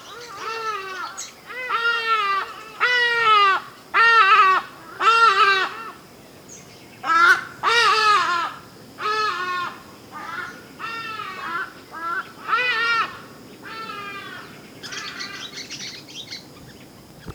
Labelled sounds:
Hadada Ibis (Bostrychia hagedash)
- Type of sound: flight call
- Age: adult
- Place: West Kolwa (near Kisumu), Kisumu Central, Kisumu County, Kenya
- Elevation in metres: 1100
- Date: 2023-06-07 07:00